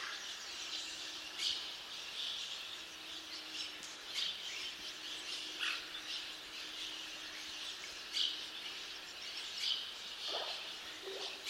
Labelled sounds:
American Cliff Swallow (Petrochelidon pyrrhonota)